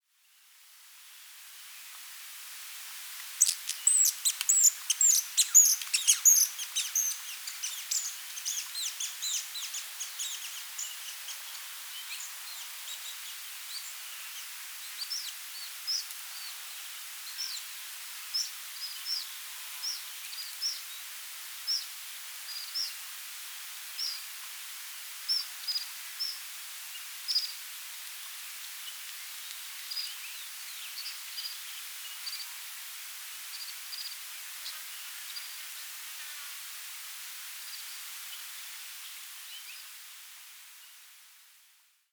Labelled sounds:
Giant Hummingbird (Patagona gigas)
- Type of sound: call, duet, flight call, song
- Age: adult
- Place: Quebrada del Cepillo, Chile
- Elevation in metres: 220
- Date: 2022-09-19 14:00
- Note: ZOOM004 - Picaflor gigante - Dueto - Quebrada del Cepillo.wav